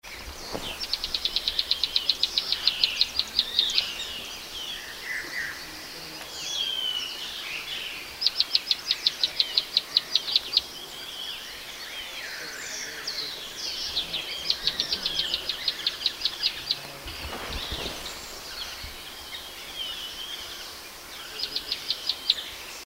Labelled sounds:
White-tailed Nuthatch (Sitta himalayensis)
- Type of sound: song
- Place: Kori La, Mongar, Bhutan
- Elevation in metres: 2000
- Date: 2012-11-19 14:30